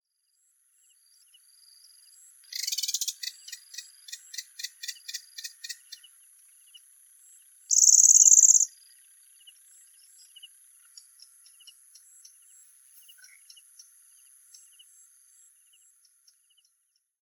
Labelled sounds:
Lanceolated Warbler (Locustella lanceolata)
- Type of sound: song, subsong
- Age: adult
- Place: Chui Chak Paddyfields, Perak, Malaysia
- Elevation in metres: 20
- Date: 2024-01-06 07:30